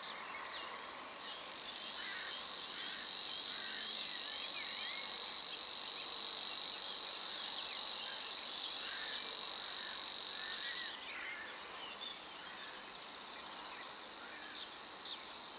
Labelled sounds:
Savi's Warbler (Locustella luscinioides)